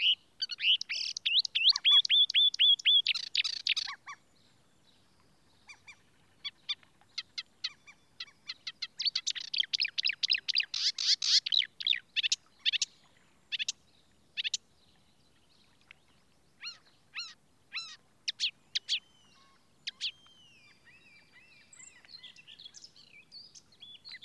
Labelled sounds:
Marsh Warbler (Acrocephalus palustris)
- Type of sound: song